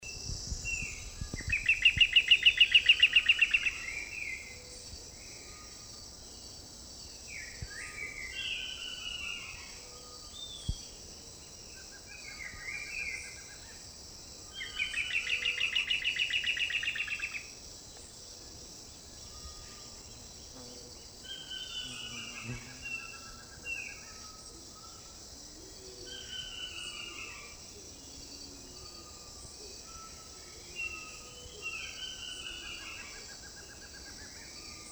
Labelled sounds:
Dusky Antbird (Cercomacroides tyrannina)
- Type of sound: song
- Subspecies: tyrannina
- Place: 30km SE San Lorenzo, Esmeraldas, Ecuador
- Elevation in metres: 120
- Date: 1997-07-24 06:10
- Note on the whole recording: Natural song and calls from bird 2-3m up in dense understory of moderately-disturbed tropical forest